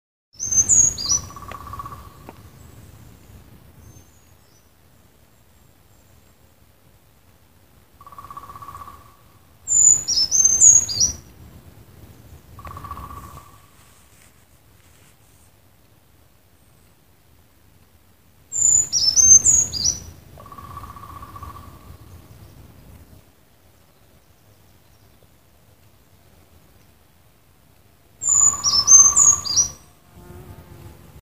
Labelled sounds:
Brown Creeper (Certhia americana)
- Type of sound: song
- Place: Bow, Skagit County, Washington, United States
- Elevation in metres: 30
- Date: 2016-04-18 12:30
- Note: recorded at the end point of Samish Island, Washington. A Hairy Woodpecker can be heard in the background. Recorded with Samsung Note 3 and cleanup in Adobe Audition